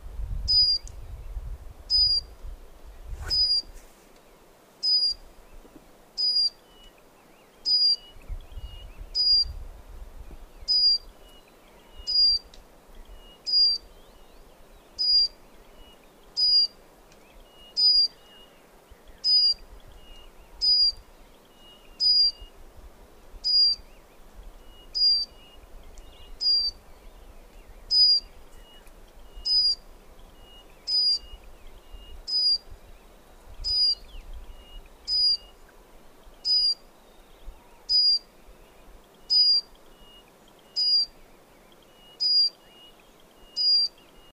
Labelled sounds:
Taiwan Fulvetta (Fulvetta formosana)
- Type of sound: call